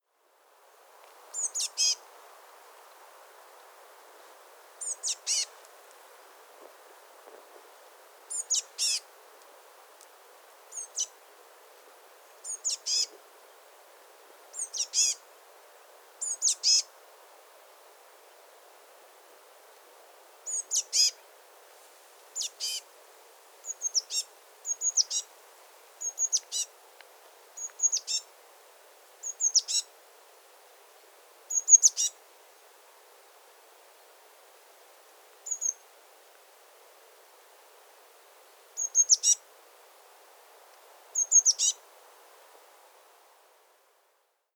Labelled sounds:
Eurasian Blue Tit (Cyanistes caeruleus)
- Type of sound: call
- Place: Naturpark Stromberg-Heuchelberg, Baden-Württemberg, Germany
- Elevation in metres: 380
- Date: 2016-12-27 13:40
- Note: Lonesome Blue Tit foraging. Fruit trees on farmland